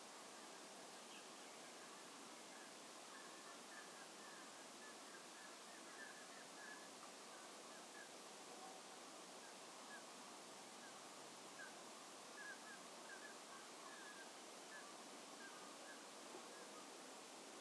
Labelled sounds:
Common Scoter (Melanitta nigra)
- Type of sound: call, flight call, nocturnal flight call, wingbeats
- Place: Knott End-on-Sea, Fylde, Lancashire, England, United Kingdom
- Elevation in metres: 0
- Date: 2018-04-14 00:40